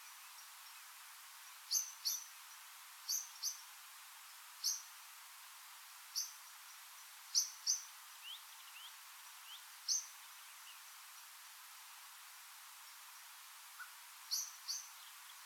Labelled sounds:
Common Blackbird (Turdus merula)